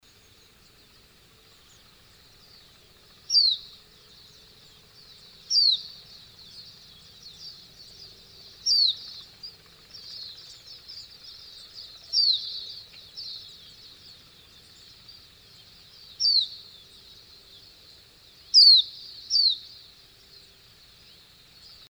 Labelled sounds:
Chestnut-flanked White-eye (Zosterops erythropleurus)
- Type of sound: call
- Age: adult
- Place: Laotieshan, Liaoning, China
- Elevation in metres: 160
- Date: 2019-09-23 06:19